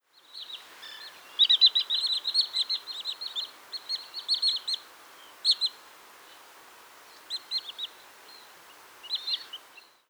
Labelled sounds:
Wood Sandpiper (Tringa glareola)
- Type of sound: call, flight call
- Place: Aardlapalu, Kastre Rural Municipality, Tartu maakond, Estonia
- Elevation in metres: 30
- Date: 2022-08-08 07:00